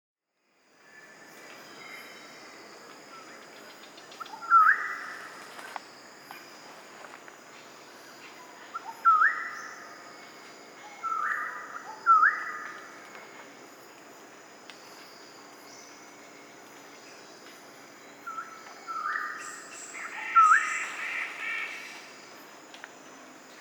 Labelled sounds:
Dusky-brown Oriole (Oriolus phaeochromus)
- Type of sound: song
- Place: Weda, Central Halmahera, North Maluku, Indonesia
- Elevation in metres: 80
- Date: 2019-09-01 08:30